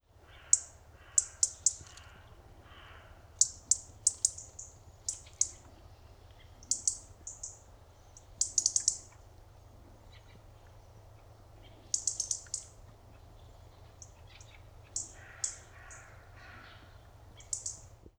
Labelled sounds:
European Robin (Erithacus rubecula)
- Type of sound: call
- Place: Holmögadd, Västerbottens län, Sweden
- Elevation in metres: 0
- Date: 2019-10-11 08:00